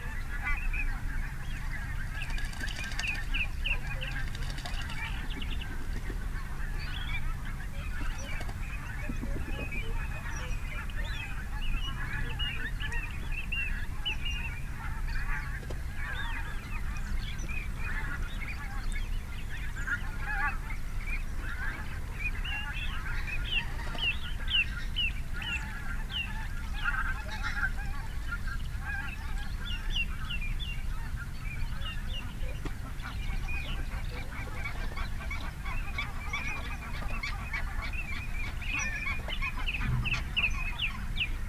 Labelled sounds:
Barnacle Goose (Branta leucopsis)